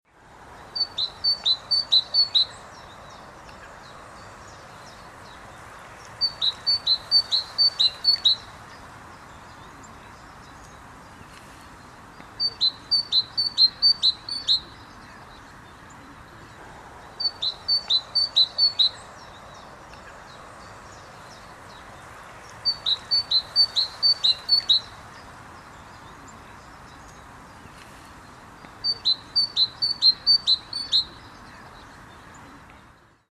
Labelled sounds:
Great Tit (Parus major)
- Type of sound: song
- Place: Genneper Parken, Eindhoven, Noord-Brabant, Netherlands
- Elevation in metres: 20
- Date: 2020-03-15 10:01